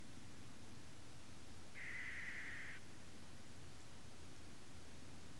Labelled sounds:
Western Barn Owl (Tyto alba)
- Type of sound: nocturnal flight call
- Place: Ballyvoge, Cork, County Cork, Ireland
- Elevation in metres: 20
- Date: 2022-08-31 02:00